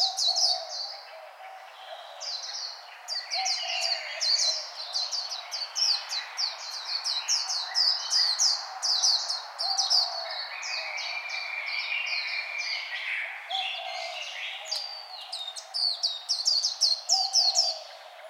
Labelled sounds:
Swinhoe's White-eye (Zosterops simplex)
- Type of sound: dawn song